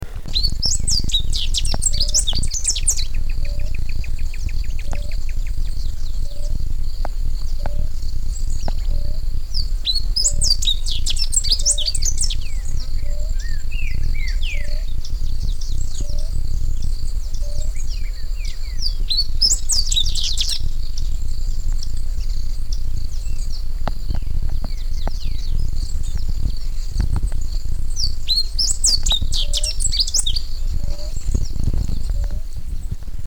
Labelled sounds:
Chestnut-throated Seedeater (Sporophila telasco)
- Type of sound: song
- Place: 5km north of Jaén, Cajamarca, Peru
- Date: 2005-03-17 17:00